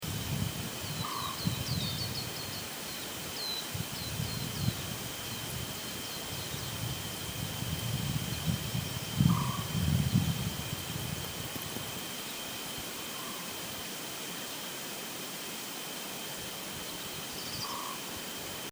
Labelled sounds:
Arabian Scops Owl (Otus pamelae)
- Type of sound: song
- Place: Wadi Darbat, Dhofar, Oman
- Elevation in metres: 280
- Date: 2013-01-09 18:30